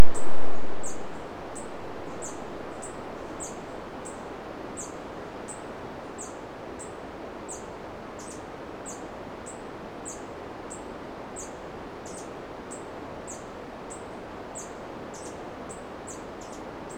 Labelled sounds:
Violet Sabrewing (Campylopterus hemileucurus)
- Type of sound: call
- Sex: male
- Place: Panama
- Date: 2009-08-19